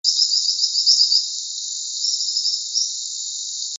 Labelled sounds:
Swallow-winged Puffbird (Chelidoptera tenebrosa)
- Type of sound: call
- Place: Finca El Danubio, Morelia (Caquetá), Colombia
- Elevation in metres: 400
- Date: 2020-05-09 08:00